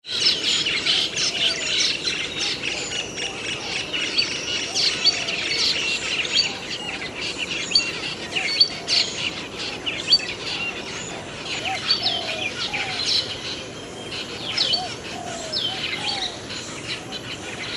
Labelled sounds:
Asian Glossy Starling (Aplonis panayensis)
- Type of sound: call
- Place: Singapore Botanic Gardens, Singapore
- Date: 2009-07-07